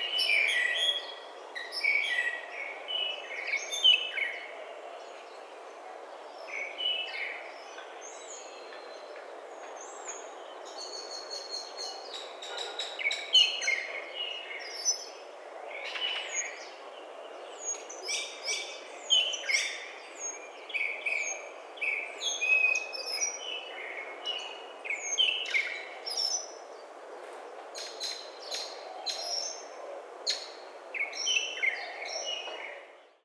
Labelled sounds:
Chinese Blackbird (Turdus mandarinus)